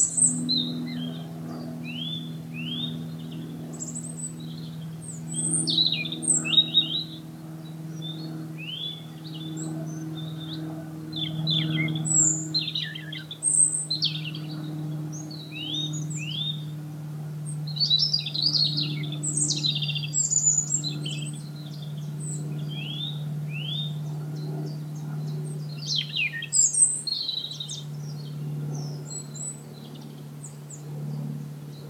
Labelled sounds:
European Robin (Erithacus rubecula)